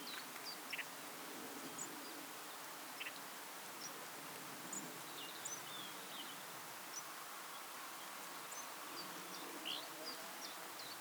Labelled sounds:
Dunnock (Prunella modularis)
- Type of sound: alarm call
- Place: Roussayrolles, Tarn, Occitanie, France
- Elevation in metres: 360
- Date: 2017-03-26 14:15
- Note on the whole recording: Reacting to playback of song. High-pass filtered (1000Hz, 12dB)